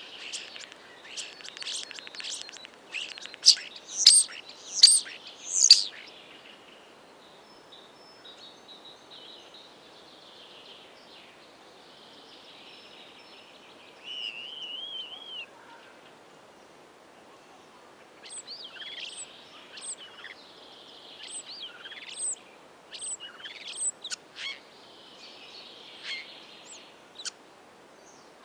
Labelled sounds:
Common Starling (Sturnus vulgaris)
- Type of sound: song